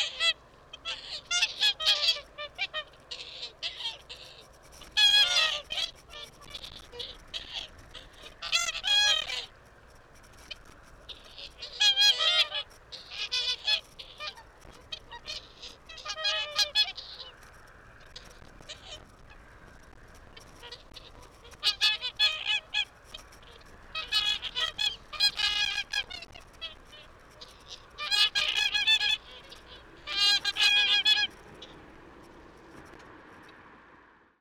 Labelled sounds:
Tundra Swan (Cygnus columbianus)
- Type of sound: call